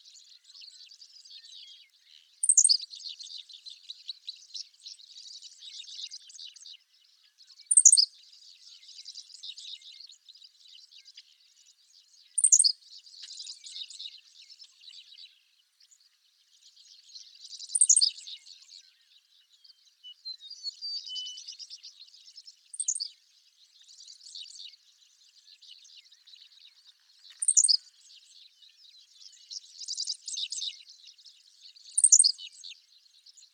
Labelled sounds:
Henslow's Sparrow (Centronyx henslowii)
- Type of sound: song